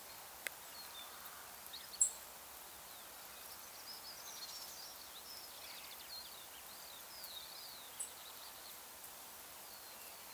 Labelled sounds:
Song Thrush (Turdus philomelos)